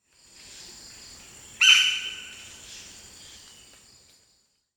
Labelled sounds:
Laced Woodpecker (Picus vittatus)
- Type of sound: call
- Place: Huai Kha Khaeng Wildlife Sanctuary, Nakhon Sawan, Thailand
- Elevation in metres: 220
- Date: 2014-12-03 07:30